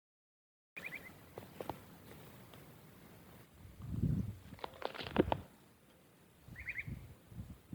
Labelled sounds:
Upland Sandpiper (Bartramia longicauda)
- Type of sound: call
- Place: Lower Rio Grande Valley NWR--La Sal del Rey--Brush Line Rd., Hidalgo County, TX, United States
- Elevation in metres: 20
- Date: 2017-08-08 20:00